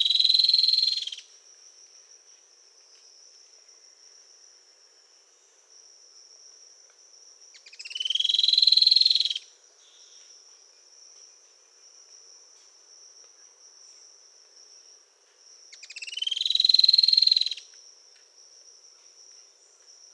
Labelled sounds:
Rufous-tailed Xenops (Microxenops milleri)
- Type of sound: song